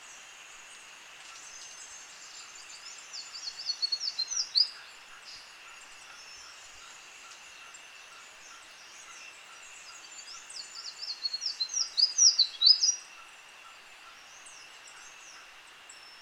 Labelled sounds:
Golden-fronted Whitestart (Myioborus ornatus)
- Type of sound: song